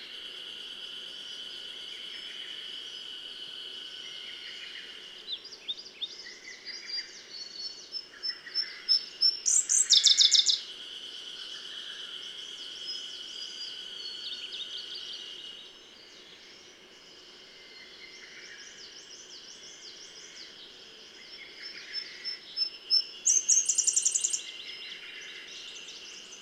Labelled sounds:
Indian Blue Robin (Larvivora brunnea)
- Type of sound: song